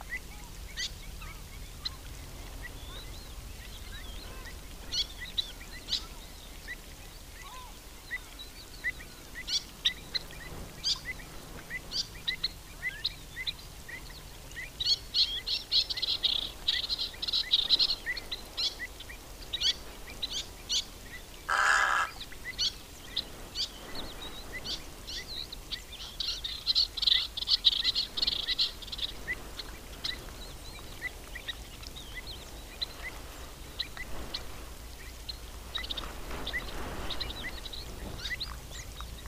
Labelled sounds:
Little Tern (Sternula albifrons)
- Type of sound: flight call